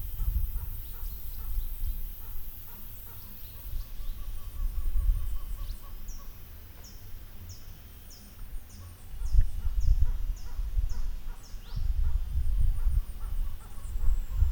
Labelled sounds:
Slaty-tailed Trogon (Trogon massena)
- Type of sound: song